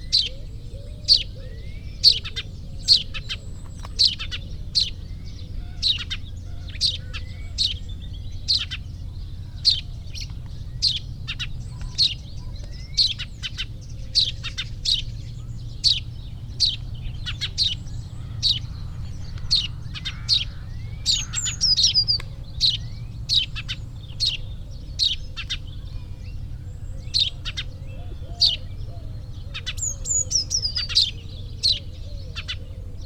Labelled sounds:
Eurasian Tree Sparrow (Passer montanus)
- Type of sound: call